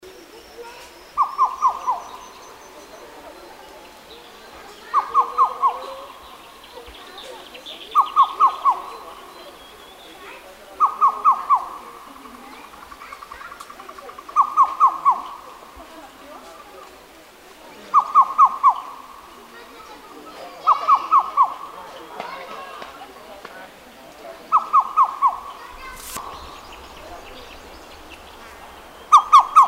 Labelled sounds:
Madagascar Cuckoo (Cuculus rochii)
- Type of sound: song
- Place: Mantadia National Park, Moramanga, Toamasina, Madagascar
- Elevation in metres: 950
- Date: 2013-11-05 11:00